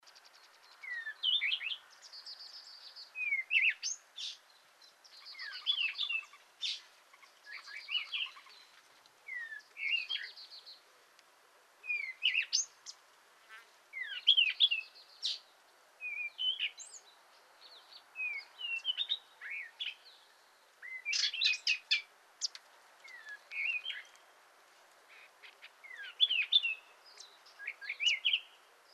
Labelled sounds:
Cape Robin-Chat (Cossypha caffra)
- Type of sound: song
- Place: Tangua river bridge south of Calvinia, Northern Cape, South Africa
- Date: 2017-09-19 15:00